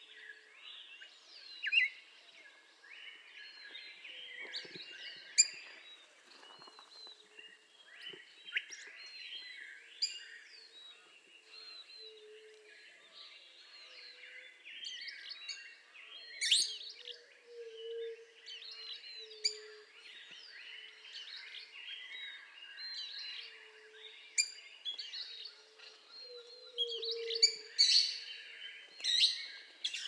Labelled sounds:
Thick-billed Kingbird (Tyrannus crassirostris)
- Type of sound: call